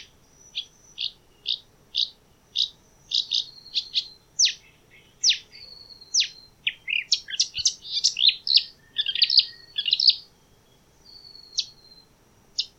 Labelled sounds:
Marsh Warbler (Acrocephalus palustris)
- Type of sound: song